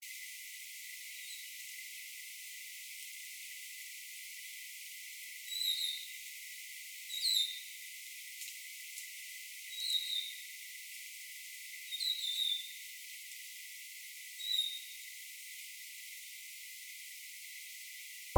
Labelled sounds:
Pine Grosbeak (Pinicola enucleator)
- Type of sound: call
- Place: Cheboksary, gorod Cheboksary, Республика Чувашская - Чувашия, Russian Federation
- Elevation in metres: 190
- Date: 2014-11-19 13:00